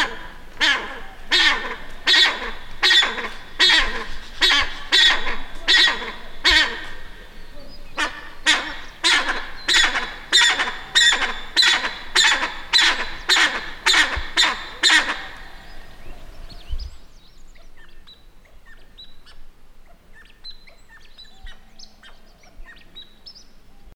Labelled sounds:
Brown Eared Pheasant (Crossoptilon mantchuricum)
- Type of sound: song